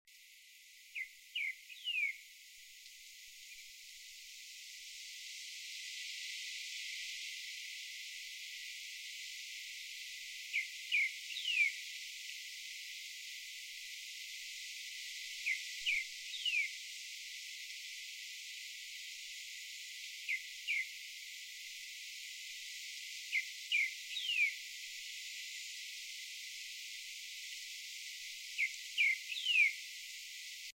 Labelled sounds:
Streaked Saltator (Saltator striatipectus)
- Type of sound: song
- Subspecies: perstriatus
- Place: PN Morrocoy, Falcon, Venezuela
- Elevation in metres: 5
- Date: 1985-05-25 08:00
- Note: Wind noise filtered out